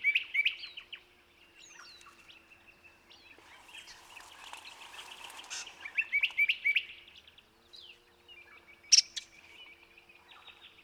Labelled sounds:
New Caledonian Thicketbird (Cincloramphus mariae)
- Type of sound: call